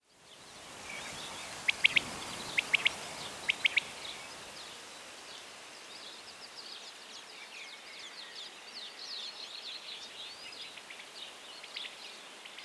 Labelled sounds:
Common Quail (Coturnix coturnix)
- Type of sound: song
- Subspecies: confisa
- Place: S.Miguel, Açores, Portugal
- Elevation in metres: 280
- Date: 2015-07-03 14:30